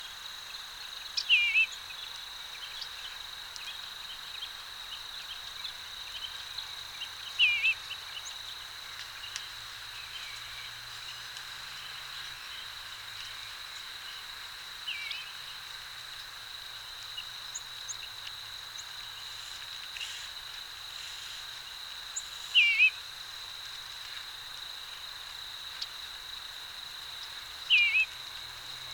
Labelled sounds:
Eastern Bluebird (Sialia sialis)
- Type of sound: call
- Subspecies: fulva
- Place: Аројо Секо, Xico, Veracruz, Mexico
- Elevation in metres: 1400
- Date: 2021-01-18 08:00